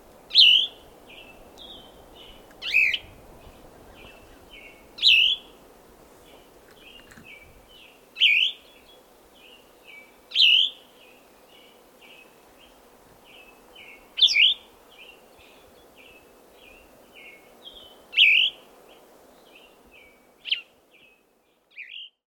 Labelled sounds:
Plumbeous Vireo (Vireo plumbeus)
- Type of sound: song